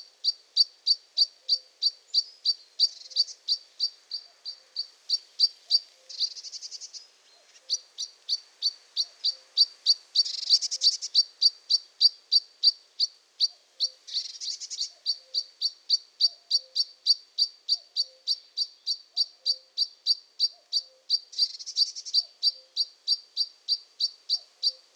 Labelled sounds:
European Pied Flycatcher (Ficedula hypoleuca)